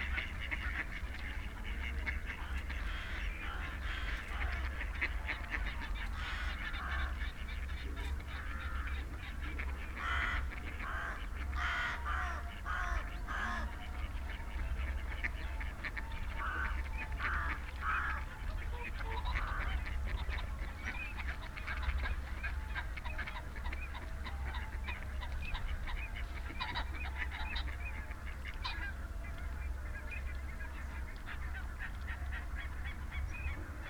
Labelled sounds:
Rook (Corvus frugilegus)